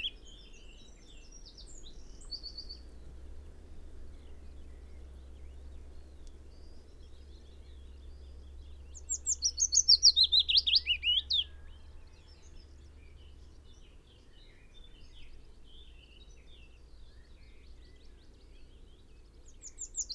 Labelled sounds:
Willow Warbler (Phylloscopus trochilus)
- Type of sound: song